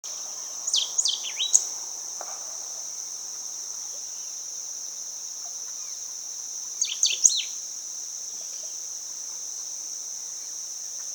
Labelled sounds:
Rusty Sparrow (Aimophila rufescens)
- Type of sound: song
- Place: Carretera CA-11, 0.8 km NE El Guamal, Copán, Honduras
- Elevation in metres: 850
- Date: 2015-06-13 09:30
- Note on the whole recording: One individual singing from a perch on a fence post. Overcast conditions with a light drizzle